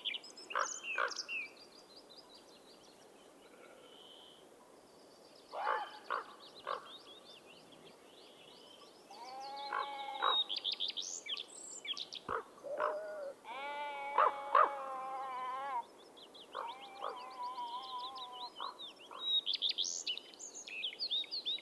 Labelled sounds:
Common Redstart (Phoenicurus phoenicurus)
- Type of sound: song